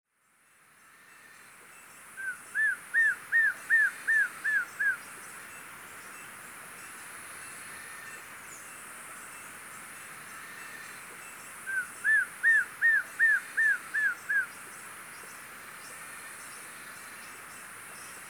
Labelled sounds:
White-bearded Antshrike (Biatas nigropectus)
- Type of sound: song
- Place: Estrada Hans Garlip, Macaé de Cima, Nova Friburgo, RJ, Brazil
- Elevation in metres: 1100
- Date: 2021-02-16 09:52